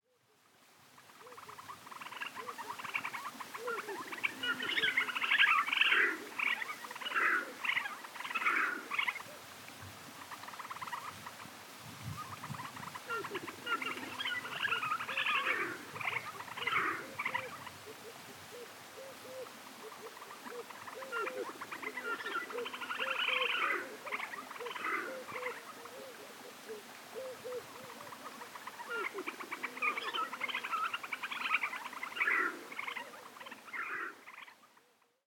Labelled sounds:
Black Crake (Zapornia flavirostra)
- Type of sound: call
- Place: City of Matlosana (near Klerksdorp), Southern DC, North West, South Africa
- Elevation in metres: 1300
- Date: 2020-07-18 15:00